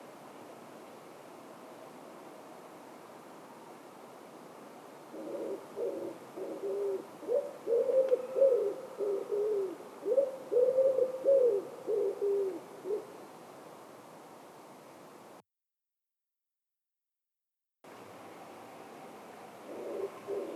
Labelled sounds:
Common Wood Pigeon (Columba palumbus)
- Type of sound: song
- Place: Stadtwald Augsburg, WEST OF LANGES GERÄUMT, Germany
- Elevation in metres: 500
- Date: 2015-08-13 10:00
- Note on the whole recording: in mixed forest -- sound was trapped. -- probably same bird as XC277576 ....the pauses between songs are originaly 2 to 3 min. long